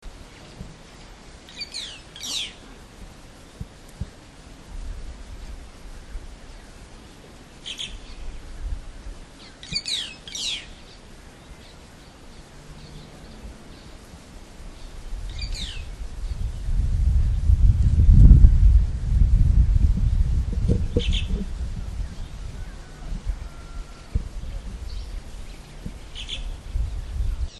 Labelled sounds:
White-headed Buffalo Weaver (Dinemellia dinemelli)
- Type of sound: song
- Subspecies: boehmi
- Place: Sagala Lodge, Tsavo West, Kenya
- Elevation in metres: 540
- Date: 2011-01-26 17:30